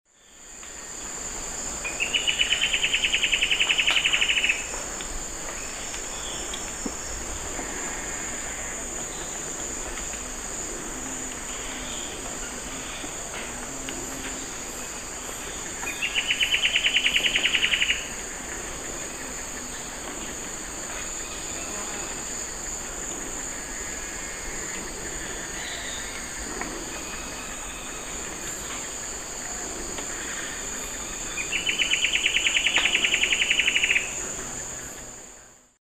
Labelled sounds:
Pygmy Antwren (Myrmotherula brachyura)
- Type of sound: song
- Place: Orellana: Laguna Añangu ('Napo Wildlife Center'), s-bank Río Napo, Ecuador
- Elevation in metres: 230